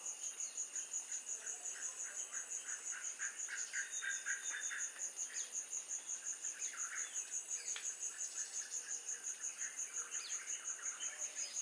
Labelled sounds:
Yellow-whiskered Greenbul (Eurillas latirostris)
- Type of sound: call
- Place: Abrafo Forest, Ghana
- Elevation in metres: 170
- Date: 2023-01-01 07:00